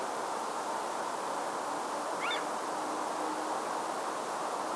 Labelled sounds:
Common Gull (Larus canus)
- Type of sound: nocturnal flight call
- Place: Montreuil, Seine-Saint-Denis, Île-de-France, France
- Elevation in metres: 120
- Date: 2021-02-27 01:00